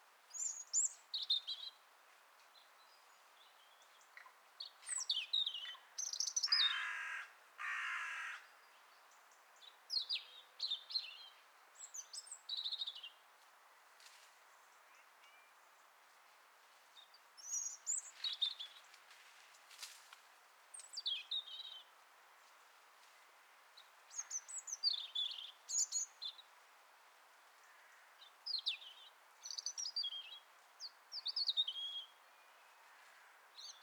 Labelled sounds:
European Robin (Erithacus rubecula)
- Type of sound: autumn song, song
- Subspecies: rubecula
- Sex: male
- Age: adult
- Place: Botanical school, Jardin des Plantes, Paris, Île-de-France, France
- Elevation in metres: 40
- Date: 2019-11-21 17:30
- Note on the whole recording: Autumn song; bird singing from the top of a tree in a public park. /!\ loud cawing at 00h:00m:06s Distance: >5m Equipment: Tascam DR-100mkIII + Sennheiser ME66/K6 + Rycote Super Softie Edits: -12dB high-pass filter at 2000Hz